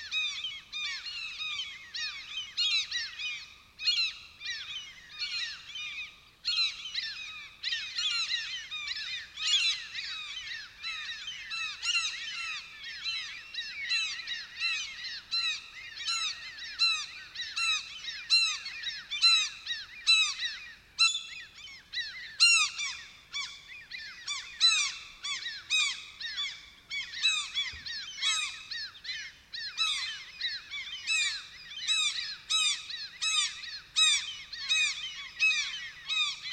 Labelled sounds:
Common Gull (Larus canus)